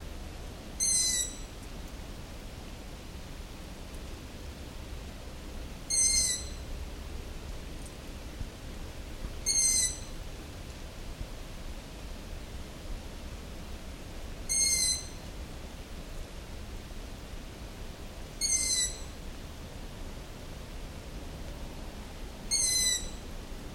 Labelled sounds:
Long-eared Owl (Asio otus)
- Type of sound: call from juvenile
- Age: juvenile
- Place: Josefov, Eastern Bohemia, Czech Republic
- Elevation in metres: 250
- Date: 2011-06-27 22:00